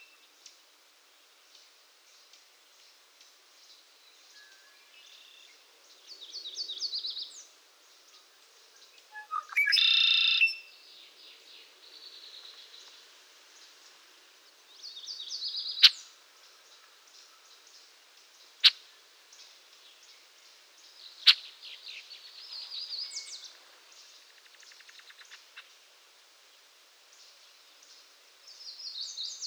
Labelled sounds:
Red-winged Blackbird (Agelaius phoeniceus)